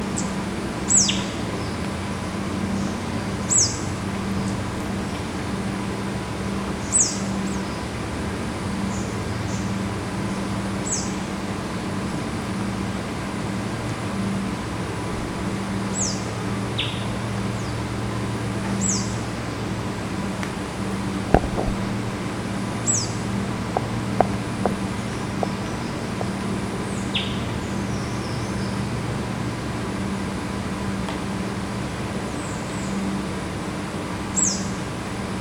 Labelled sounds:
Red-capped Flowerpecker (Dicaeum geelvinkianum)
- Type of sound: song
- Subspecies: diversum
- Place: Timika, Freeport, Mimika, Papua, Indonesia
- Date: 2010-11-02 05:49